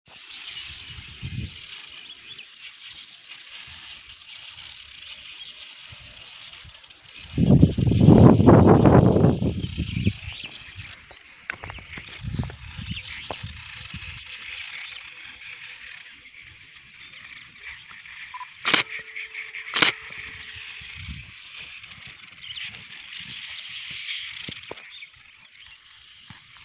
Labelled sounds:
Chestnut Weaver (Ploceus rubiginosus)
- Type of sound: song
- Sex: female, male
- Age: adult
- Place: Kuku, Loitokitok, near kuku mix secondary school, Kenya
- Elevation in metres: 1500
- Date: 2021-01-06 11:15
- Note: a flock on top of a tree near cultivations